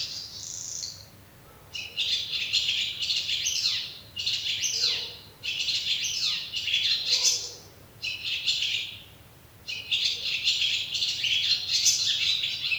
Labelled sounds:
Barn Swallow (Hirundo rustica)
- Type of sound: song